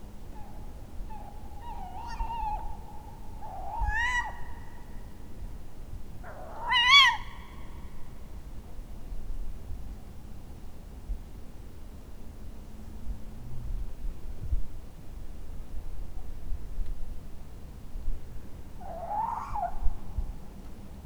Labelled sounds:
Tawny Owl (Strix aluco)
- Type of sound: alarm call, duet, flight call
- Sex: male
- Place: Gmina Puck (near Darzlubie), Powiat pucki, Pomorskie, Poland
- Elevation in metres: 40
- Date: 2024-03-30 21:00